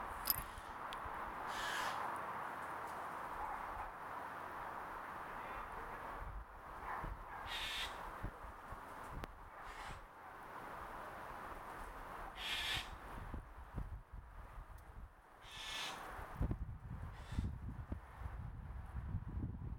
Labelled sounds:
Eurasian Jay (Garrulus glandarius)
- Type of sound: call
- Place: Cork, County Cork, Ireland
- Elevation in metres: 0
- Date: 2016-07-18 13:30